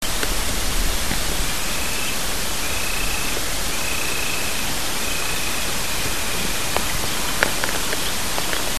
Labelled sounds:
Pale-bellied Tapaculo (Scytalopus griseicollis)
- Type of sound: song
- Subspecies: gilesi
- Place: Lepipuerto, Serrania de los Yariguies, Colombia
- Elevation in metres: 2900
- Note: Donegan, T.M. & Avendaño-C., J.E. 2008. Notes on Tapaculos (Passeriformes: Rhinocryptidae) of the Eastern Andes of Colombia and Venezuelan Andes, with a new subspecies of Scytalopus griseicollis from Colombia. Ornitología Colombiana 6: 24-65